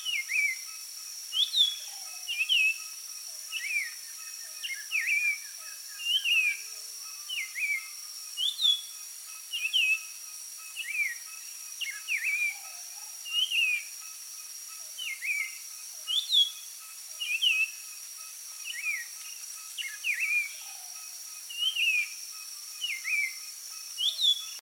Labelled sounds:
Buff-throated Saltator (Saltator maximus)
- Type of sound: song